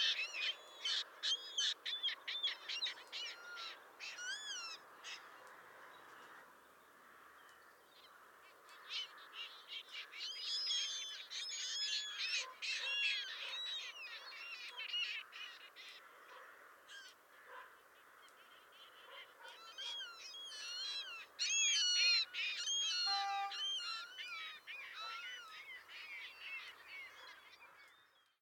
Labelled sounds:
Common Gull (Larus canus)
- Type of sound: call